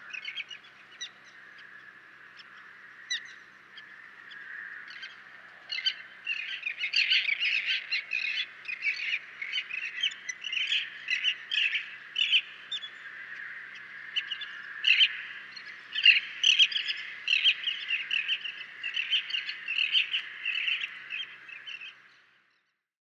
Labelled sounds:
Roseate Tern (Sterna dougallii)